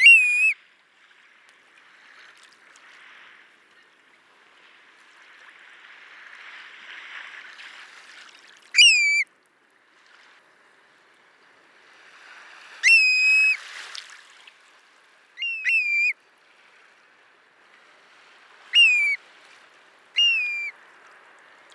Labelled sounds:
Grey Plover (Pluvialis squatarola)
- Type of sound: call